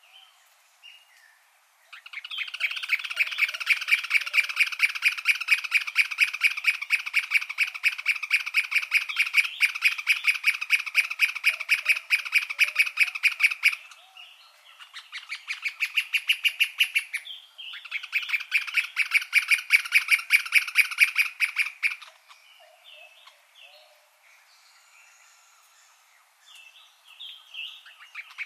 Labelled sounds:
White-collared Foliage-gleaner (Anabazenops fuscus)
- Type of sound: song
- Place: Red Trail, Reserva Ecologica Guapiaçu, RJ, Brazil
- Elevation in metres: 900
- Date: 2015-10-24 11:45